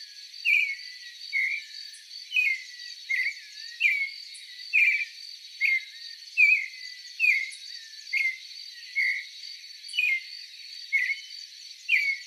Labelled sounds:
Maranon Thrush (Turdus maranonicus)
- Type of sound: song